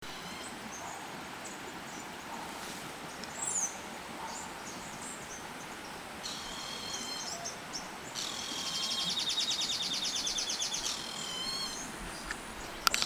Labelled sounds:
Yellow-winged Tanager (Thraupis abbas)
- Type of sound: song
- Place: El, Limon, Olancho Department, Honduras
- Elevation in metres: 200
- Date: 2017-02-07 11:30